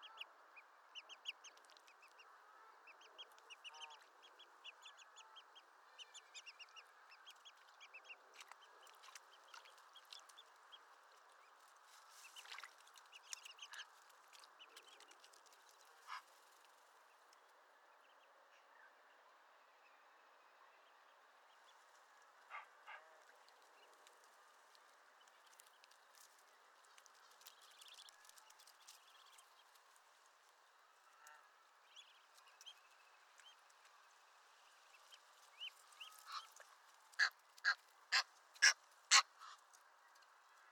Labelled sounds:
Egyptian Goose (Alopochen aegyptiaca)